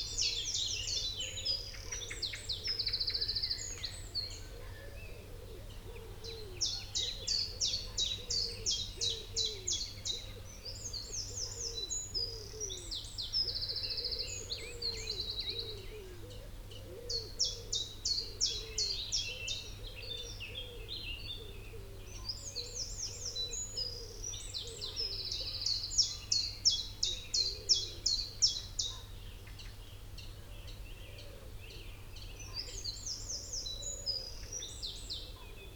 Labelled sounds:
Common Chiffchaff (Phylloscopus collybita)
- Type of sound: song